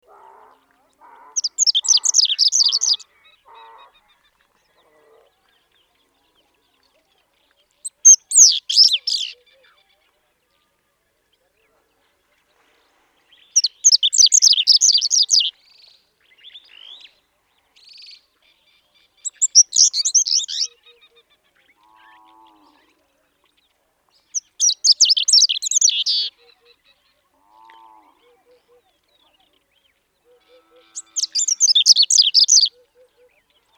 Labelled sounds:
Foxy Lark (Calendulauda alopex)
- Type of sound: song
- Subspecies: intercedens
- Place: Soda Plain, Ethiopia
- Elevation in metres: 1500
- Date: 2015-01-06 07:00
- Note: natural vocalization; song from a bird sitting on top a small bush in open, well grazed savanna